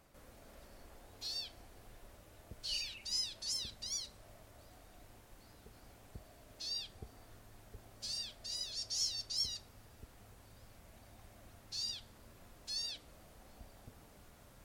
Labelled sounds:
Nile Valley Sunbird (Hedydipna metallica)